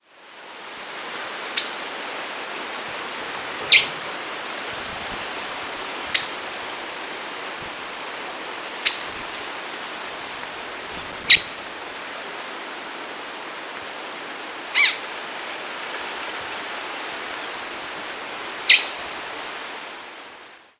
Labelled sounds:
Black-headed Saltator (Saltator atriceps)
- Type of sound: call
- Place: Lamanai Outpost Lodge, Orange Walk, Belize
- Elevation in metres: 20
- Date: 2014-12-22 14:39